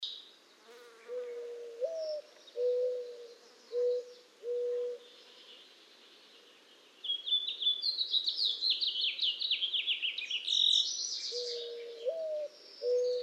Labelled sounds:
Mourning Dove (Zenaida macroura)
- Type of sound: song
- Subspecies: marginella
- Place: San Bernardino National Wildlife Refuge, Cochise County, Arizona, United States
- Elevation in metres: 1100
- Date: 2015-05-25 09:10
- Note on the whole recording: singing from about half way up in a tall cottonwood tree